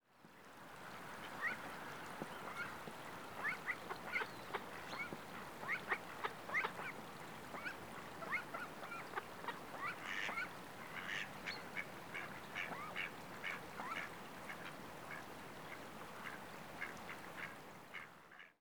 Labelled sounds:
Mallard (Anas platyrhynchos)
- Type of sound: call
- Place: Gemeinde Thüringen (near Thüringen), Bludenz, Vorarlberg, Austria
- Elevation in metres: 700
- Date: 2022-01-02 11:00
- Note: one "intersex" individual, i.e. plumage with male and female characteristics, does not take part in courtship displays apart from typical calls of female and male Mallards also soft calls from "intersex" individual (calls rising in pitch)